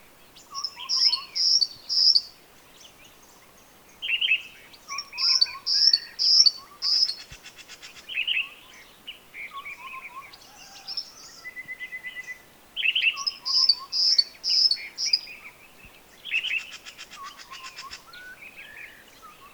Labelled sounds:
Russet Bush Warbler (Locustella mandelli)
- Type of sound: song
- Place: Chinese Cemetery, Doi Angkhang, Thailand
- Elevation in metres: 1600
- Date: 2014-03-01 07:00
- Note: One in dense ferns on open slope above Arunothai Road, south of Ban Luang at 1850m